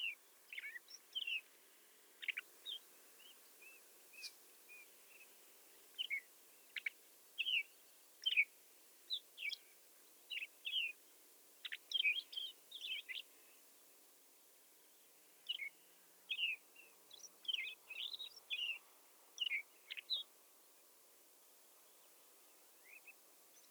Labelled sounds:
Lapland Longspur (Calcarius lapponicus)